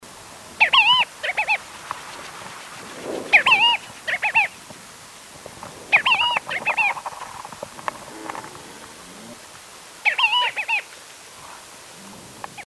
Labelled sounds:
Namaqua Sandgrouse (Pterocles namaqua)
- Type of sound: flight call
- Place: Koa Dunes, Northern Cape, South Africa
- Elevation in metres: 850
- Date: 2017-09-14